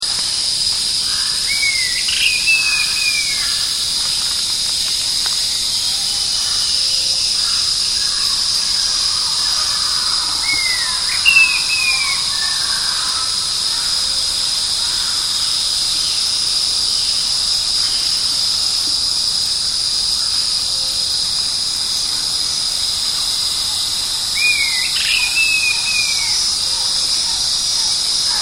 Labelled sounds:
Dusky-tailed Flatbill (Ramphotrigon fuscicauda)
- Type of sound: song
- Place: Sachavacayoc Lodge, Tambopata, Peru
- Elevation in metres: 270
- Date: 2003-09-30 7:30
- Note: same bird as other at Sach.Lodge